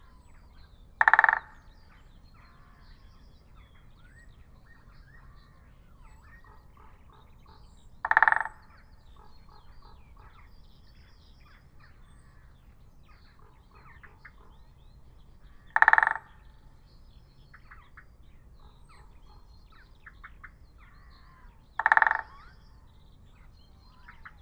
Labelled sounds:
Great Spotted Woodpecker (Dendrocopos major)
- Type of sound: drumming
- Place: Mörkö, Södermanland, Sweden
- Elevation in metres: 0
- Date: 2016-03-24 00:00
- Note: SNR 59dB(ISO/ITU) Obs på Artportalen